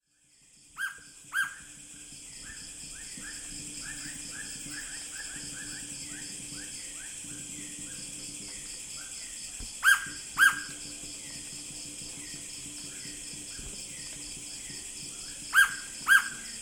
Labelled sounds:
Hooded Pitta (Pitta sordida)
- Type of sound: song
- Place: Sepilok B&b grounds, Malaysia
- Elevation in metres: 20
- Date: 2018-02-15 22:30